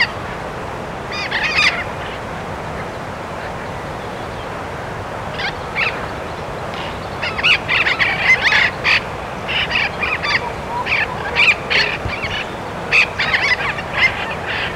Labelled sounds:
Yellow-eared Parrot (Ognorhynchus icterotis)
- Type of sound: call